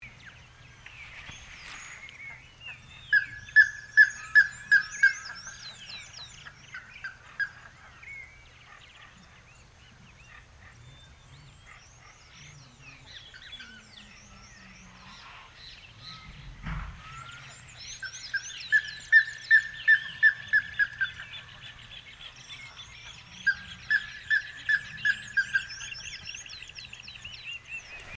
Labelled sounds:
Plumbeous Ibis (Theristicus caerulescens)
- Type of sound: call
- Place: Pousada Piuval, Poconé, Mato Grosso, Brazil
- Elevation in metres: 120
- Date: 2019-09-08 06:00
- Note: About 150-200m away in large trees in open savanna